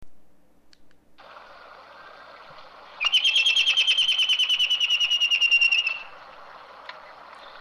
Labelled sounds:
Slaty-crowned Antpitta (Grallaricula nana)
- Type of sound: song
- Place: La Mucuy, Sierra Nevada NP, Merida, Venezuela
- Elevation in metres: 2400